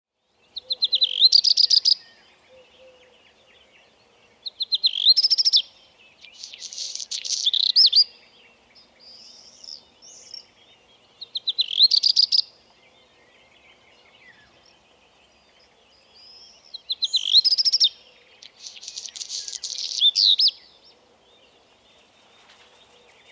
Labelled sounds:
Black Redstart (Phoenicurus ochruros)
- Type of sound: song
- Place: Cordes-sur-Ciel, Tarn, Occitanie, France
- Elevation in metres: 280
- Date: 2022-06-02 07:35
- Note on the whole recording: High-pass filtered. fr2 + pro mini parabolic + pluggy em272